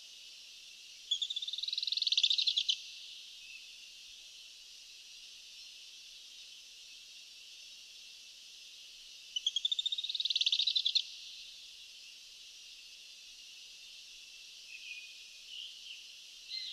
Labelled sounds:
Pale-tailed Canastero (Asthenes huancavelicae)
- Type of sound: song